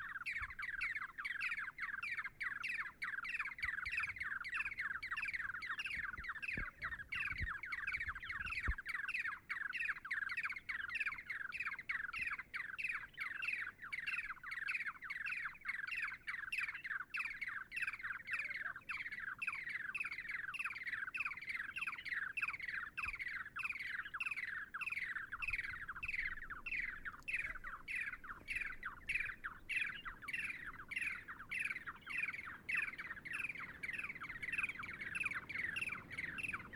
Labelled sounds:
Yellow-breasted Barbet (Trachyphonus margaritatus)
- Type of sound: song